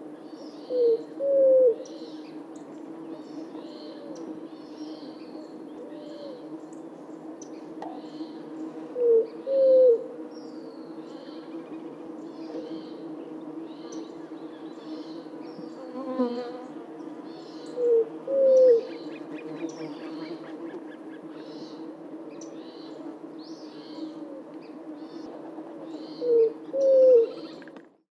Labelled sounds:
White-tipped Dove (Leptotila verreauxi)
- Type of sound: song